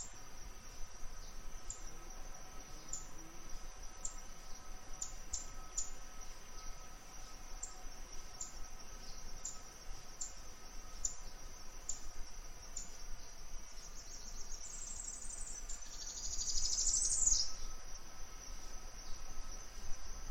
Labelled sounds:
Tropical Parula (Setophaga pitiayumi)
- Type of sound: song